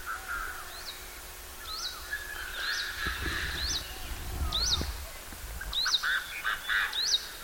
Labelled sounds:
Brown Prinia (Prinia polychroa)
- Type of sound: call
- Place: Tmat Boey, Preah Vihear Province, Cambodia
- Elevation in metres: 70
- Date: 2015-02-07 07:30